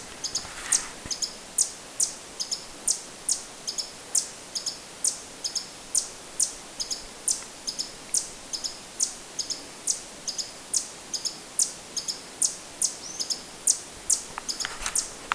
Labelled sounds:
Lesser Violetear (Colibri cyanotus)
- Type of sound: call
- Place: Roblas Trail Savegre, Costa Rica
- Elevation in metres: 3000
- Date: 2018-03-06 07:30